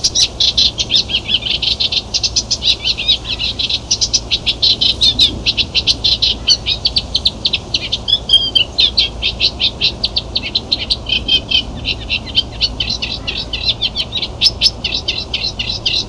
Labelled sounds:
Eurasian Reed Warbler (Acrocephalus scirpaceus)